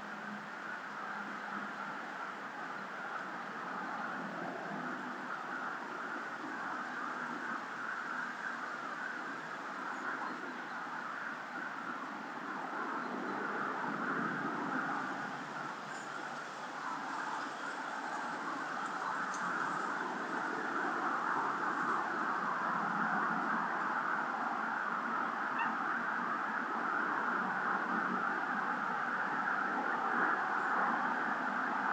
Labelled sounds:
Common Blackbird (Turdus merula)